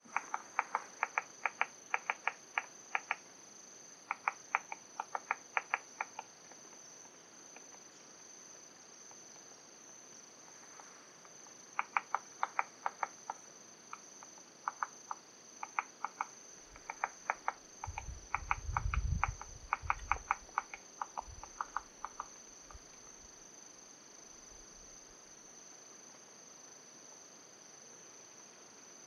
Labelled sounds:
White-browed Piculet (Sasia ochracea)
- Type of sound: drumming
- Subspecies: ochracea
- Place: Nam Ngan forest west, Luang Namtha, Laos
- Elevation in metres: 750
- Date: 2022-09-04 08:00
- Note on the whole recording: Quietly tapping while feeding (not drumming); not seen but assumed to be this species as 2 ind. were seen nearby and habitat (edge of degraded forest) in favour of White-browed over Speckled Piculet